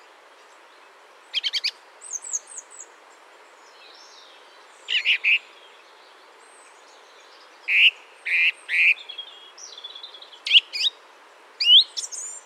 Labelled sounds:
Song Thrush (Turdus philomelos)
- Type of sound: song